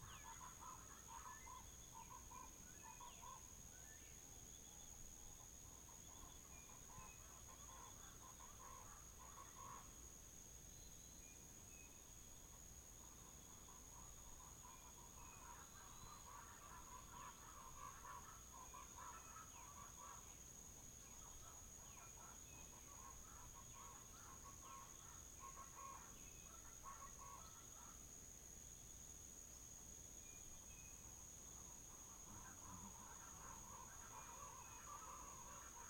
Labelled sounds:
Chestnut-winged Chachalaca (Ortalis garrula)
- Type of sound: song